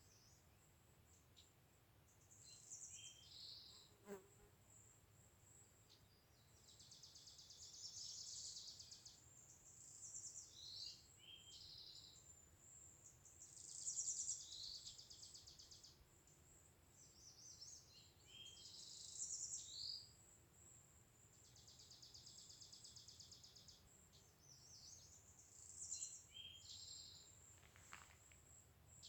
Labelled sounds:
Blue-winged Warbler (Vermivora cyanoptera)
- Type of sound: song